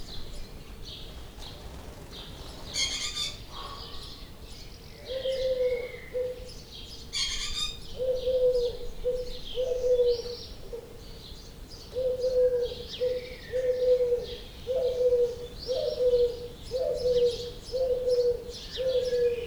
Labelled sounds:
Eurasian Collared Dove (Streptopelia decaocto)